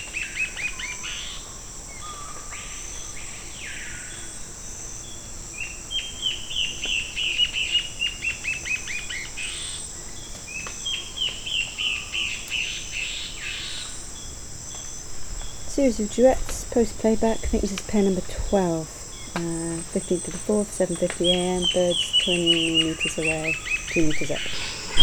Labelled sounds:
Peruvian Warbling Antbird (Hypocnemis peruviana)
- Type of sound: song